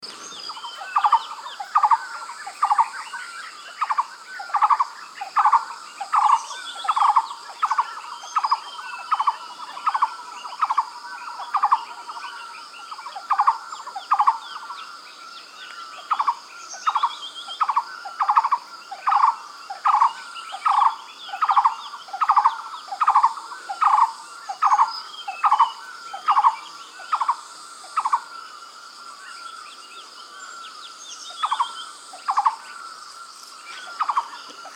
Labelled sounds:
Blue-throated Barbet (Psilopogon asiaticus)
- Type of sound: song
- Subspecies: asiaticus
- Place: Lingmethang, Mongar, Bhutan
- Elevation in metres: 1800
- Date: 2023-04-27 16:45
- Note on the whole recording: Minor editing to reduce low frequency noise